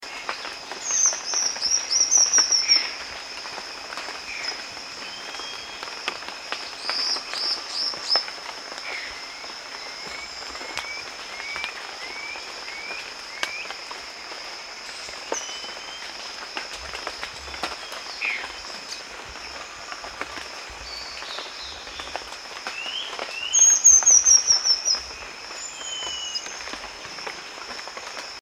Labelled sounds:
White-eyed Stipplethroat (Epinecrophylla leucophthalma)
- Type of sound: song
- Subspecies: leucophthalma
- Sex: male
- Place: Rio Chandless - Parque Estadual Chandless, Manoel Urbano - Acre, Brazil
- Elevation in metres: 180
- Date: 2019-05-07 07:00